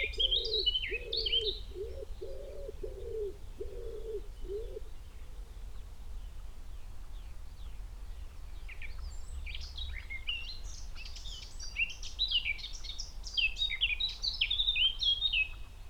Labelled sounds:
Eurasian Blackcap (Sylvia atricapilla)
- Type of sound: song